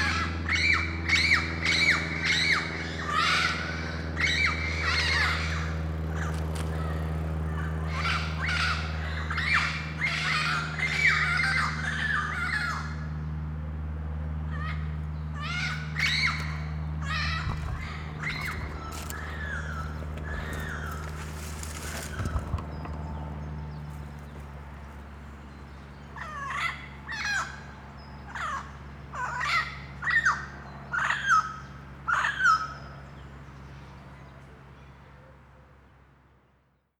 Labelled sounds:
Yellow-headed Amazon (Amazona oratrix)
- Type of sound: call